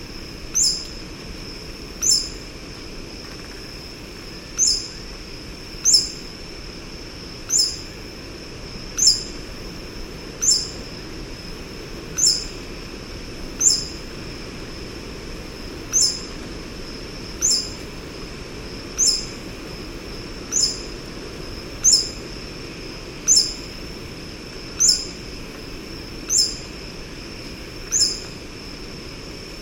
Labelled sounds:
Purple-bearded Bee-eater (Meropogon forsteni)
- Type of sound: call